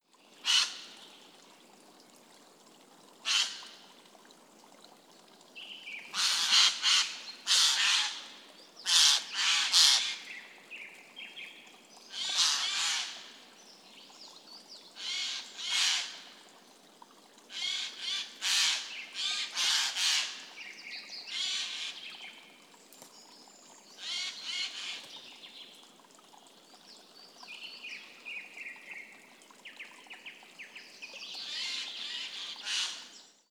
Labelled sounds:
Eurasian Jay (Garrulus glandarius)
- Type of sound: call
- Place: Sainte-Colombe-sur-Guette, Aude, Occitanie, France
- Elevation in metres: 1200
- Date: 2021-02-28 07:10